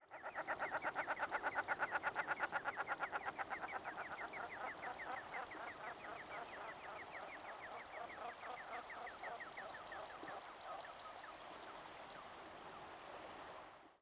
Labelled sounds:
Common Shelduck (Tadorna tadorna)
- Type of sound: song
- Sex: female, male
- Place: Hel, Puck County, Pomeranian Voivodeship, Poland
- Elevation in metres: 0
- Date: 2023-04-22 12:40